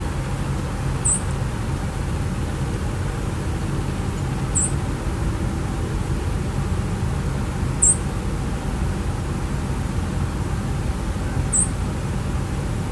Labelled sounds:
Red Fox Sparrow (Passerella iliaca)
- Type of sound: call
- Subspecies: iliaca
- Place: Donut Bay, Wellington, Sumner County, Kansas, United States
- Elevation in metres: 360
- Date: 2019-02-01 22:30